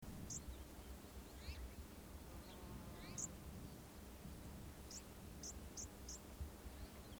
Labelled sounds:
White-browed Tit-warbler (Leptopoecile sophiae)
- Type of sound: call
- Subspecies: sophiae
- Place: Gaish, Kosmostantsia, Ile Alatau State National Park, Kazakhstan
- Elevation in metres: 3000
- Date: 2007-05-15